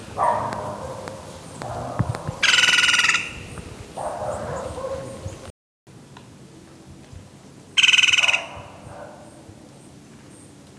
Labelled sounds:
Crimson-mantled Woodpecker (Colaptes rivolii)
- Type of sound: call
- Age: adult
- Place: Cerros de Torca, Floresta de la sabana, La Calera, Cundinamarca, Colombia
- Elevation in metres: 3100
- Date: 2020-12-19 07:00